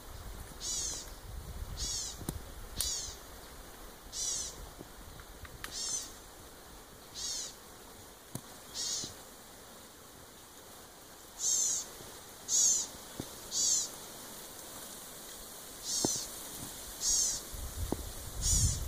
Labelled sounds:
Black-capped Gnatcatcher (Polioptila nigriceps)
- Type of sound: call
- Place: Álamos, Sonora, Mexico
- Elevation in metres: 550
- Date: 2015-12-21 10:00